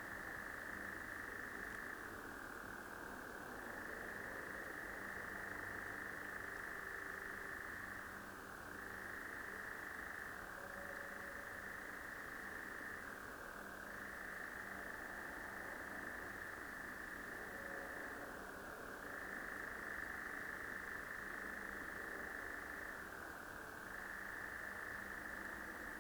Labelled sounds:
European Nightjar (Caprimulgus europaeus)